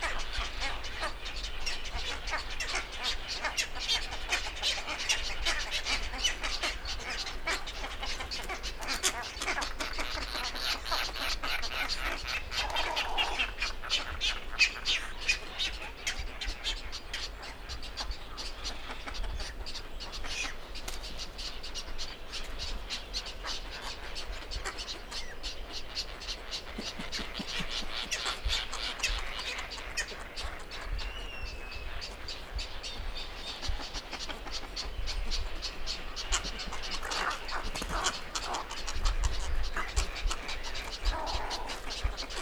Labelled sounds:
Western Cattle Egret (Bubulcus ibis)